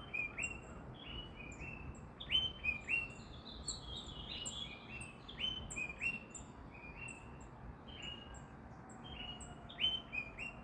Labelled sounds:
Tufted Titmouse (Baeolophus bicolor)